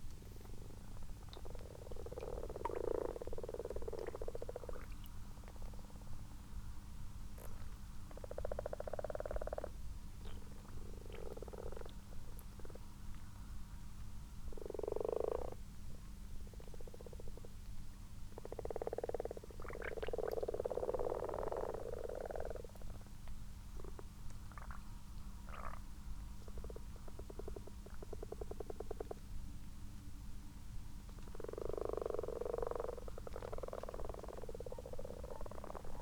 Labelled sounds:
Common Frog (Rana temporaria)
- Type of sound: advertisement call